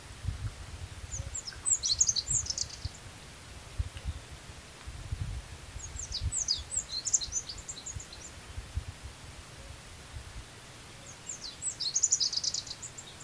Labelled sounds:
Rock Bunting (Emberiza cia)
- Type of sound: song
- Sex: male
- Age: adult
- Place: Thorame-Basse, Alpes-de-Haute-Provence, Provence-Alpes-Côte d'Azur, France
- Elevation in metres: 1900
- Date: 2020-06-18 13:00
- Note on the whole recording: Versant S - rocailleux et aride - mélèzes et pins à crochet isolés - genévriers et buissons épineux nombreux. Bonne condition - rafales modérées - température fraiche Dans le secteur : Bartavelle - monticole de roche - bruant ortolan - linotte - pouillot de bonelli - pinsons - coucou